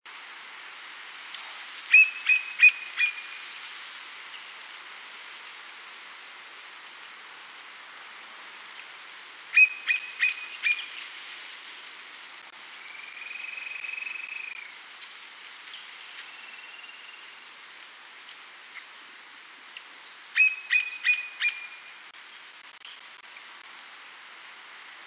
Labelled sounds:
Ochre-backed Woodpecker (Celeus ochraceus)
- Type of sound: song
- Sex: male
- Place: Chapada do Araripe. National Forest above Barbalha, Brazil
- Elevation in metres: 440
- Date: 2001-11-15 06:55
- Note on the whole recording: caatinga above Barbalha - after playback of own song - red malar